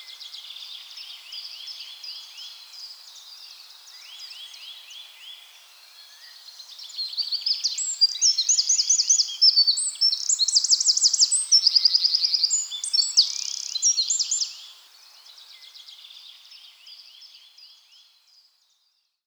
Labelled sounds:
Eurasian Wren (Troglodytes troglodytes)
- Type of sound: song